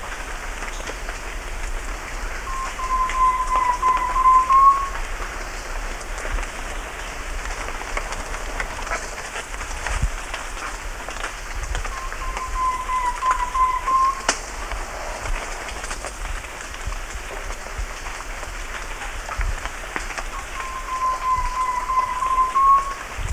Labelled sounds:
Tepui Antpitta (Myrmothera simplex)
- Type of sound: song